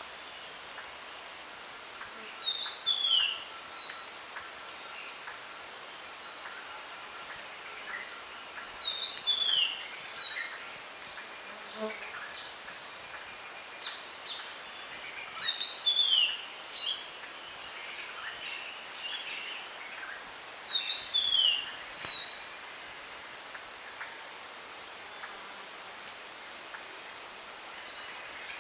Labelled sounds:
Tessmann's Flycatcher (Muscicapa tessmanni)
- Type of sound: song